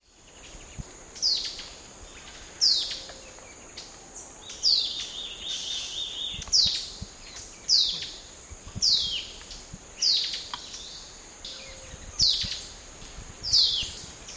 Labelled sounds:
Fulvous Shrike-Tanager (Lanio fulvus)
- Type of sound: song
- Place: Rio Grande forest reserve, Bolívar, Venezuela
- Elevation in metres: 160
- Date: 2015-02-10 00:00